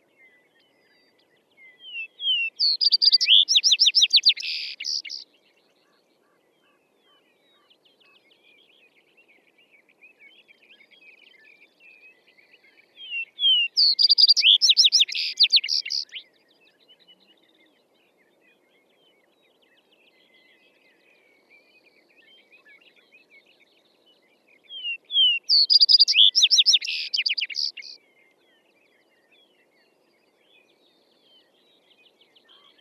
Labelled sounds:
Vesper Sparrow (Pooecetes gramineus)
- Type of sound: song